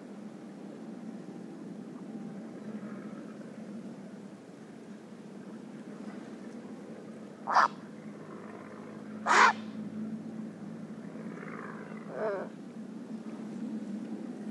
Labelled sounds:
Glossy Ibis (Plegadis falcinellus)
- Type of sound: flight call